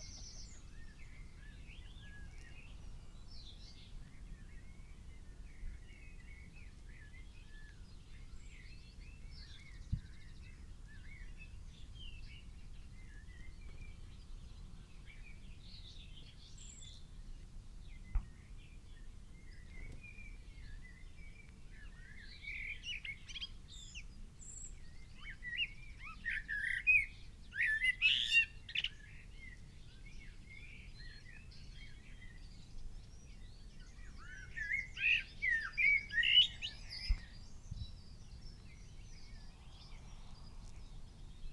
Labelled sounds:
Common Blackbird (Turdus merula)